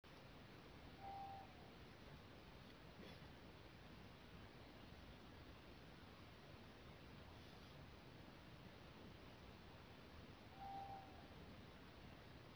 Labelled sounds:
Tawny Owl (Strix aluco)
- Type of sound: song
- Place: Arcugnano, Provincia di Vicenza, Veneto, Italy
- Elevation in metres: 30
- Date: 2019-03-16 23:30